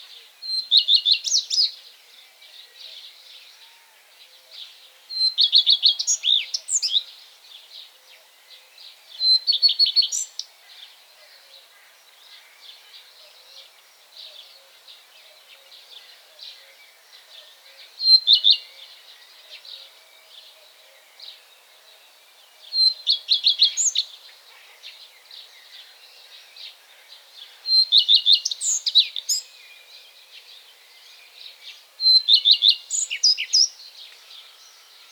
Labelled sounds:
Common Redstart (Phoenicurus phoenicurus)
- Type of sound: song